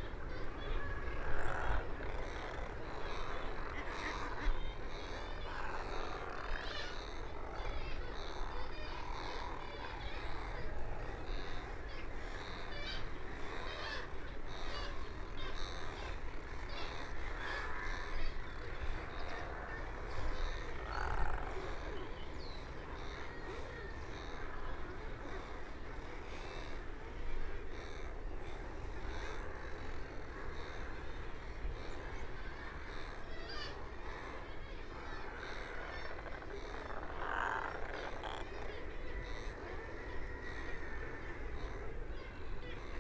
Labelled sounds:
Razorbill (Alca torda)
- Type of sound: call